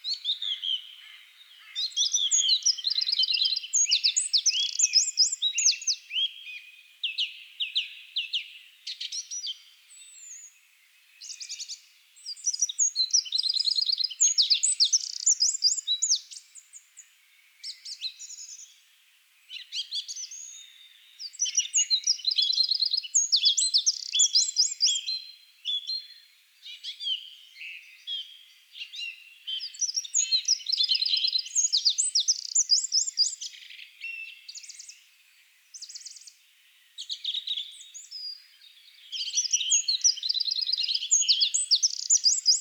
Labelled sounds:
Eurasian Wren (Troglodytes troglodytes)